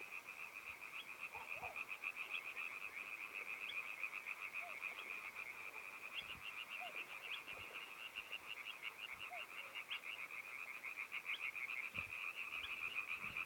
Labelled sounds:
Spotted Crake (Porzana porzana)
- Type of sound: song